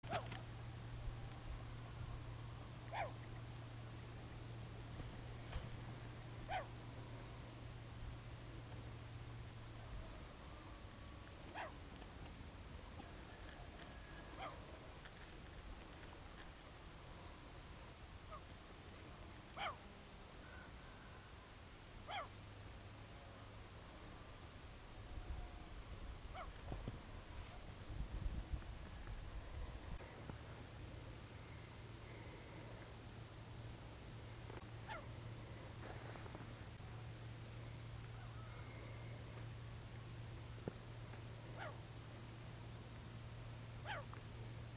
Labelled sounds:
Short-eared Owl (Asio flammeus)
- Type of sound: flight call
- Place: Vurnarskiy Rayon, Chuvashia, Russian Federation
- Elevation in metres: 130
- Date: 2018-07-27 06:00